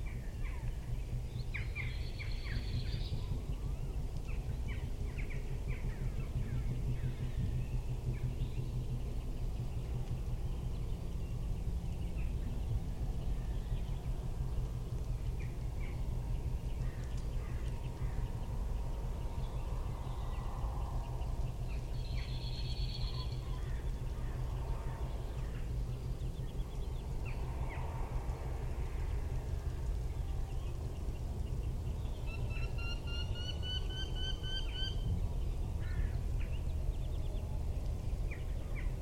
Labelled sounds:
Eurasian Hobby (Falco subbuteo)
- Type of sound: song